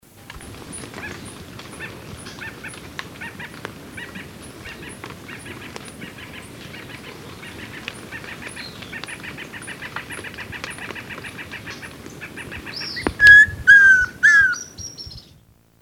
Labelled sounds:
Blackish Tapaculo (Scytalopus latrans)
- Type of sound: song
- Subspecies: subcinereus
- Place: Loja: Bosque de Hanne, 2 km WSW Utuana, Ecuador
- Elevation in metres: 2500
- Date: 1991-02-06 06:00